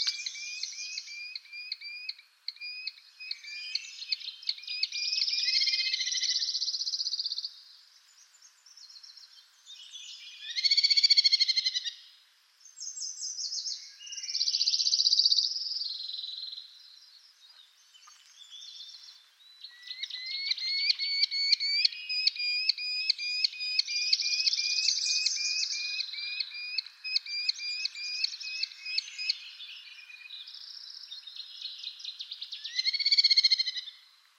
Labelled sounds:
Merlin (Falco columbarius)
- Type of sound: call